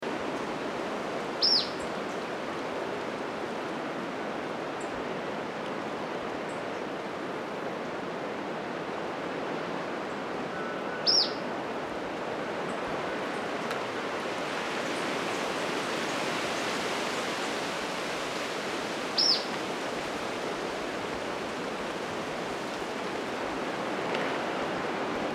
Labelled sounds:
Tepui Elaenia (Elaenia olivina)
- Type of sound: call
- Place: Mucajaí, State of Roraima, Brazil
- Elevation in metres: 950
- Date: 2019-02-17 07:00